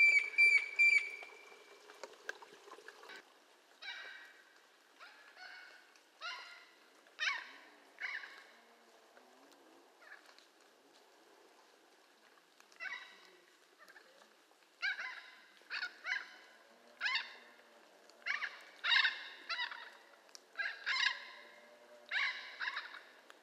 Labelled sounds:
Thick-billed Parrot (Rhynchopsitta pachyrhyncha)
- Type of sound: call